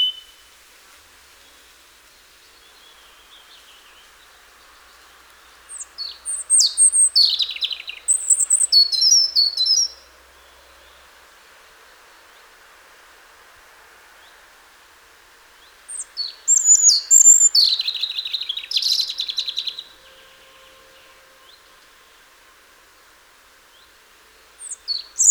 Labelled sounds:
European Robin (Erithacus rubecula)
- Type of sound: song